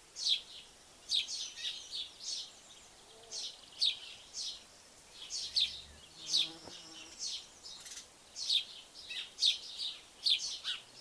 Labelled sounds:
House Sparrow (Passer domesticus)